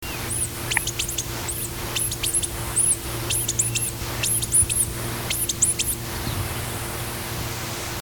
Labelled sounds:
Lacrimose Mountain Tanager (Anisognathus lacrymosus)
- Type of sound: call
- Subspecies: caerulescens
- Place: Parque Nacional Podocarpus, sector Cajanuma, Loja, Ecuador
- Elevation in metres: 2800
- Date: 2001-04-22 08:00